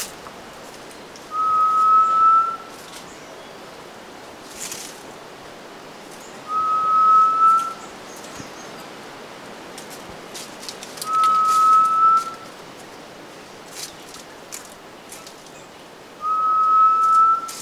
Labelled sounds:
Rufous-throated Partridge (Arborophila rufogularis)
- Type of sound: call